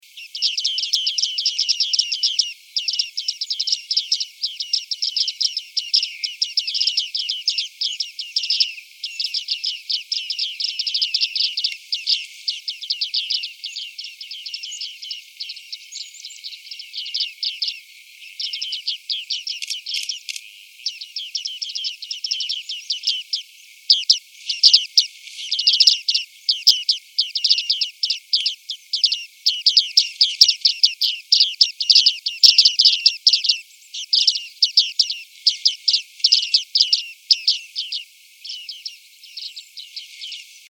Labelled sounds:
Bearded Reedling (Panurus biarmicus)
- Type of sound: flight call
- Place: Horn, Nyköping Municipality, Södermanlands län, Sweden
- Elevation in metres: 10
- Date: 2021-09-26 09:10
- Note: Flying high